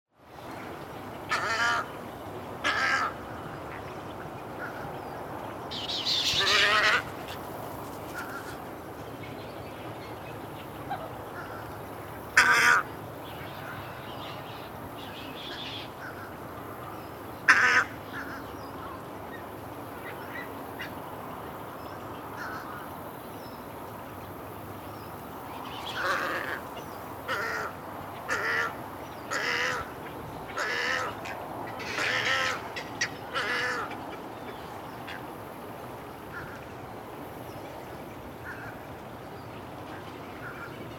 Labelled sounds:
Tricolored Heron (Egretta tricolor)
- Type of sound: begging call, call
- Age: juvenile
- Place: Wakodahatchee Wetlands, Palm Beach County, Florida, United States
- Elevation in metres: 10
- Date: 2014-07-11 14:29
- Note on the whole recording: adult on boardwalk rail called for its young, wrong young showed up twice and called, adult chased them away